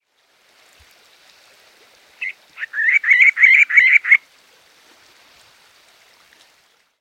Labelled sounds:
Rock Sandpiper (Calidris ptilocnemis)
- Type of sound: call
- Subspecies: ptilocnemis
- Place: St. Paul Island, Alaska, United States
- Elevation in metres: 0
- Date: 2012-07-07 19:21